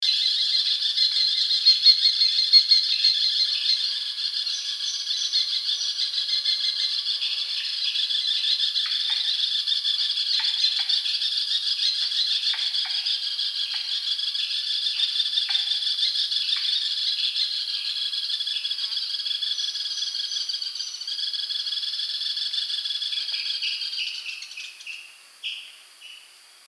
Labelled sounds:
Heart-spotted Woodpecker (Hemicircus canente)
- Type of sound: song
- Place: Thattekad Bird Sanctuary--Urulanthanni, Idukki County, Kerala, India
- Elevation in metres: 60
- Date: 2016-02-01 16:02